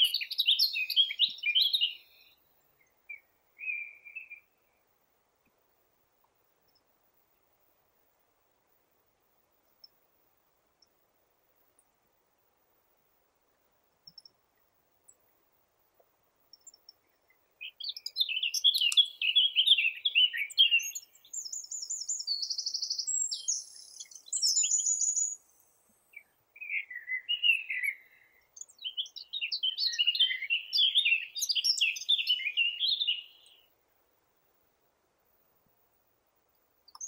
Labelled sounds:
Eurasian Blackcap (Sylvia atricapilla)
- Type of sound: song